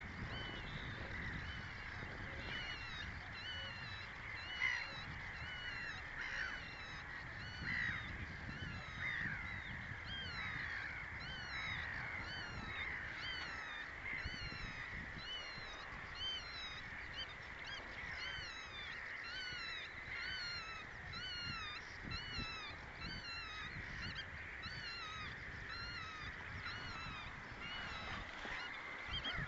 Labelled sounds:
Black-tailed Godwit (Limosa limosa)
- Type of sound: alarm call, flight call
- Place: Alatyr, Russian Federation
- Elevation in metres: 80
- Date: 2013-06-08 04:00